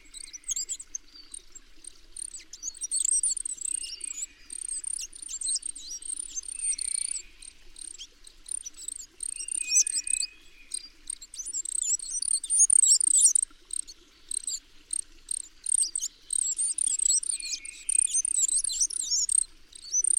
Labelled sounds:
Coal Tit (Periparus ater)
- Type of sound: subsong